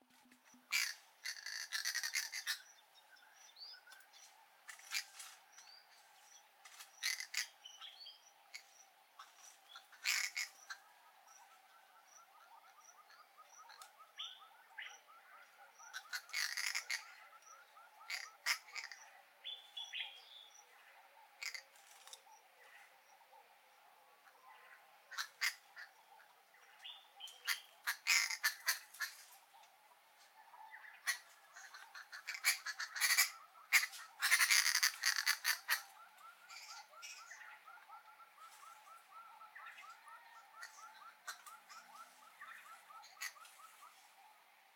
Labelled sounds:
Blackcap Babbler (Turdoides reinwardtii)
- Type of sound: call
- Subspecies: reinwardtii
- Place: Nema Ba, Fatick, Senegal
- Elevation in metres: 10
- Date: 2019-12-26 08:30